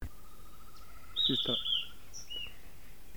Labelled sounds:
Scaled Woodcreeper (Lepidocolaptes squamatus)
- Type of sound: song
- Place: Serra da Bocaina, São José do Barreiro, São Paulo, Brazil
- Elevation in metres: 1300
- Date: 2021-09-24 17:41